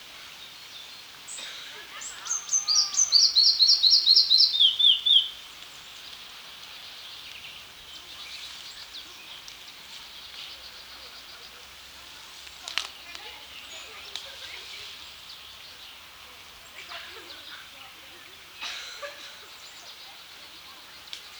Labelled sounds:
Red-breasted Flycatcher (Ficedula parva)